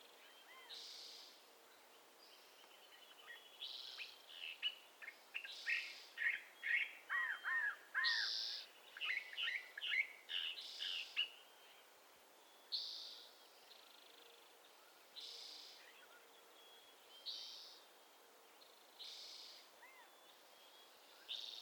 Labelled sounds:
California Thrasher (Toxostoma redivivum)
- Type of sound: song